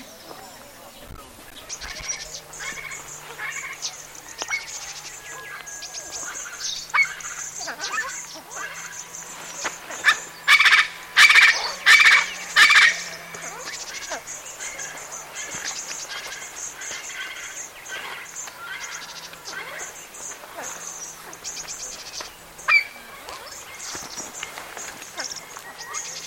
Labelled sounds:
Tibetan Eared Pheasant (Crossoptilon harmani)